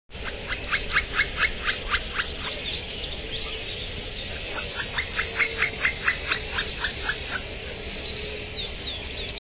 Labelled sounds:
Green-barred Woodpecker (Colaptes melanochloros)
- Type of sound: song
- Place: Ruta 31 Salto, Uruguay
- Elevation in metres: 80
- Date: 2014-01-04 11:00